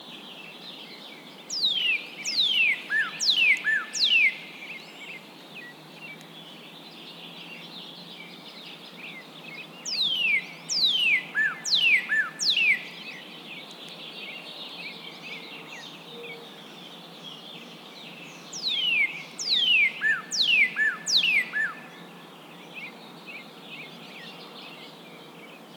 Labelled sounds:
Northern Cardinal (Cardinalis cardinalis)
- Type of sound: song
- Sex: male
- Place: 4th and Juniper, Boulder, Boulder County, Colorado, United States
- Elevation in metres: 1700
- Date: 2013-04-03 07:25
- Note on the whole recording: Typical songs, with brief intermittent alternation between types. Perched very high (N Cardinal is very rare in northern Colorado). Low freq E-M hum/road noise below 100Hz filtered